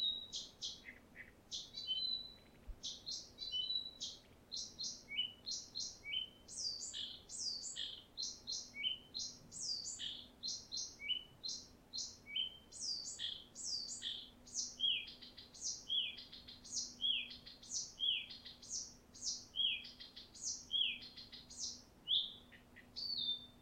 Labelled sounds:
Blyth's Reed Warbler (Acrocephalus dumetorum)
- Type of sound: song